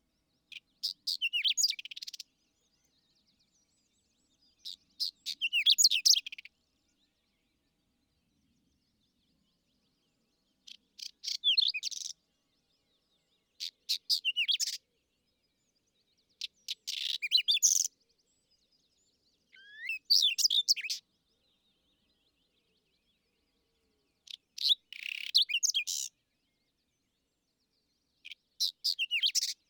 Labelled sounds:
Whinchat (Saxicola rubetra)